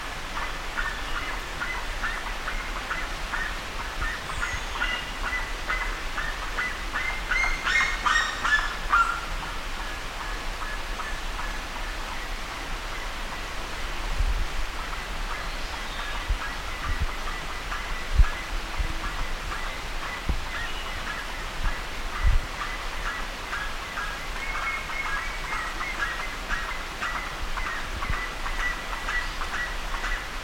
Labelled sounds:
Cauca Guan (Penelope perspicax)